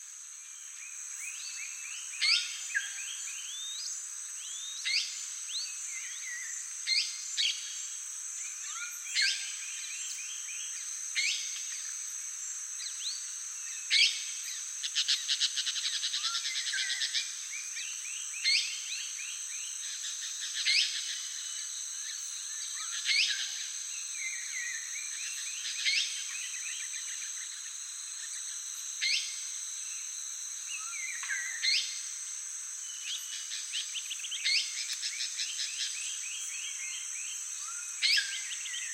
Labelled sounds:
Saffron-headed Parrot (Pyrilia pyrilia)
- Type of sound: call
- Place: San Francisco, Antioquia (Reserva Río Claro), Colombia
- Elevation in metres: 320
- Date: 2017-01-01 15:30